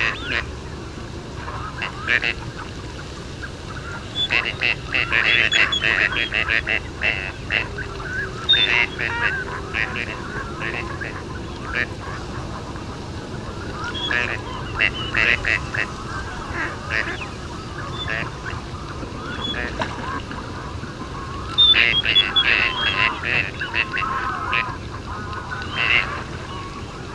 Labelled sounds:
Gadwall (Mareca strepera)
- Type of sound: call